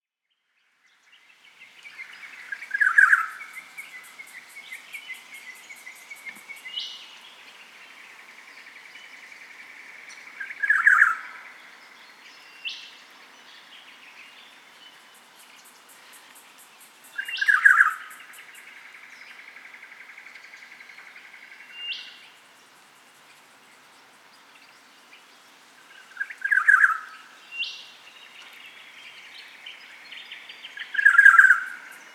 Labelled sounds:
Olive-backed Oriole (Oriolus sagittatus)
- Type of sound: song
- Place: Mitchell Park, Cattai National Park, New South Wales, Australia
- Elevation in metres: 10
- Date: 2016-10-25 16:00